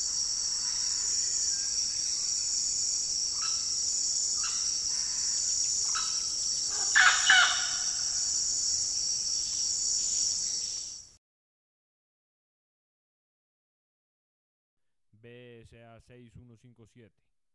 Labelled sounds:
Southern Mealy Amazon (Amazona farinosa)